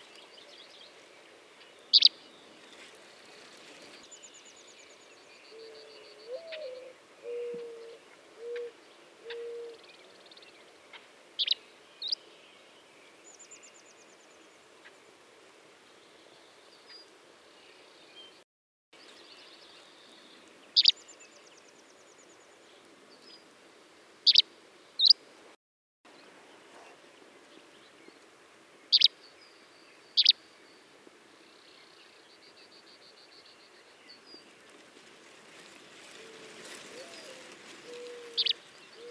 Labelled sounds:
American Grey Flycatcher (Empidonax wrightii)
- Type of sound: song